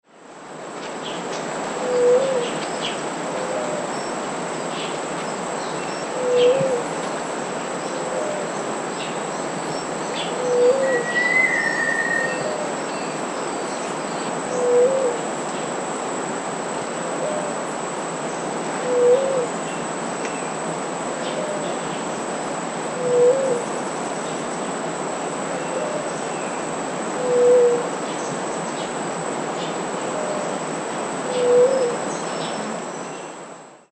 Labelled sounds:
Pallid Dove (Leptotila pallida)
- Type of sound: duet
- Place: Esmeraldas: Playa de Oro, village and vicinity, Río Santiago, Ecuador
- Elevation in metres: 60
- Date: 1996-06-19
- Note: Moore et al. 2013: Bird Sounds of Ecuador DVD 2-noted variant